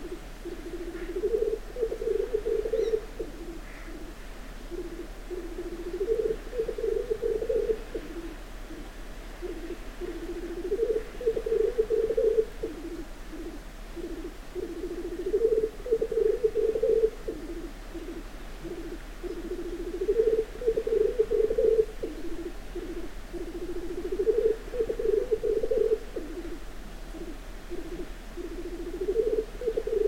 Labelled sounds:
Black Grouse (Lyrurus tetrix)